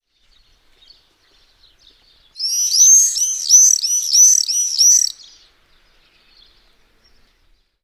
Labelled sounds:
Common Swift (Apus apus)
- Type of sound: call
- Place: Bda. Las Marismas (near La Puebla del Río), Sevilla, Andalucía, Spain
- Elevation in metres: 0
- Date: 2019-04-14 10:00